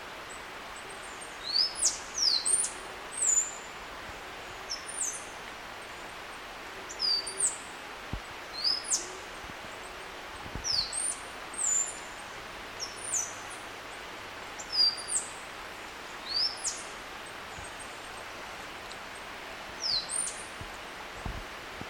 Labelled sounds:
Grey-browed Brushfinch (Arremon assimilis)